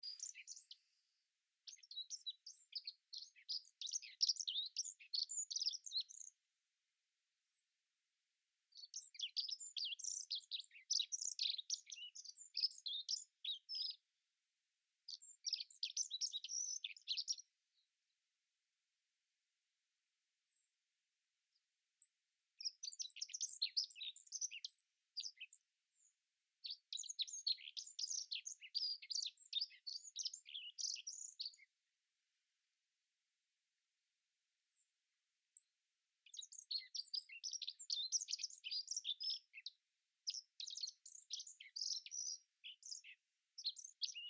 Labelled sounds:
Black-faced Bunting (Emberiza spodocephala)
- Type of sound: song
- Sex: male
- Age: adult
- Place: Shanghai, Shanghai Shi, China
- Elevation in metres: 0
- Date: 2020-04-11 06:00
- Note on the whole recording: female looked one sung in bushes